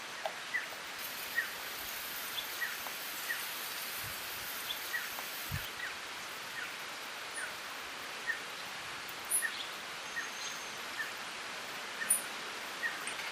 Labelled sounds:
Plain Antvireo (Dysithamnus mentalis)
- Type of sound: call
- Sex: male
- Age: adult
- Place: Cristianópolis, Fazenda Marco Polo - Goiás, Brazil
- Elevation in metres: 800
- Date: 2022-07-09 10:50